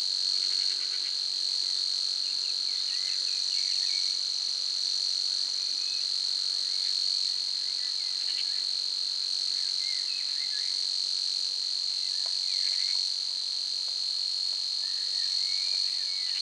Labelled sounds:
Savi's Warbler (Locustella luscinioides)